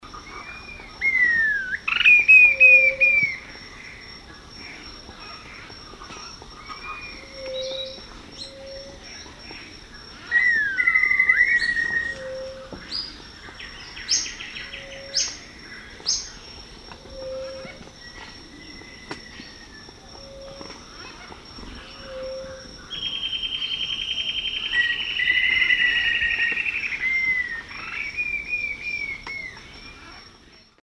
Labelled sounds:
Dusky-tailed Flatbill (Ramphotrigon fuscicauda)
- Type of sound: song
- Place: Brazil Reserva Extrativista Alto Juruá. Pedra Pintada, Brazil
- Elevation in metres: 230
- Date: 1999-09-18 6:45